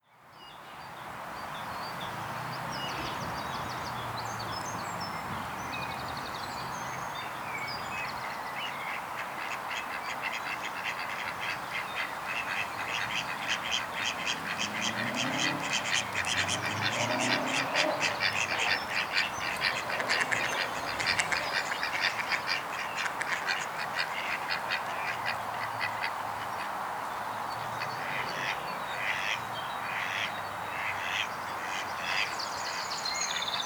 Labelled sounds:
Mallard (Anas platyrhynchos)
- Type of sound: call
- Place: Wyken Slough Park, Coventry, West Midlands, England, United Kingdom
- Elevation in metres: 90
- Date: 2018-04-22 14:31